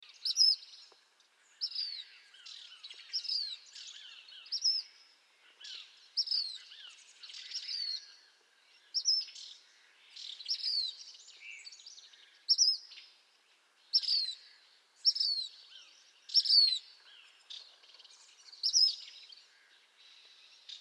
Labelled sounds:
Black Phoebe (Sayornis nigricans)
- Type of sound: song
- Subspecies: semiater
- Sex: male
- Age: adult
- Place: Las Cienegas National Conservation Area (Empire Gulch), Pima County, Arizona, United States
- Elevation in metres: 1400
- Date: 2022-09-24 05:57
- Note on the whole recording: different bird (location) from the one recorded yesterday, singing as migrant or winterer